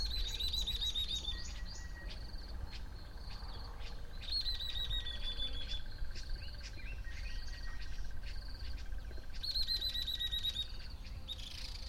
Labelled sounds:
Spectacled Weaver (Ploceus ocularis)
- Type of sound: song
- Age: adult
- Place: Wild Fig Farm, Wild Fig Country Estate, South Africa
- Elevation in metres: 900
- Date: 2018-12-30 10:00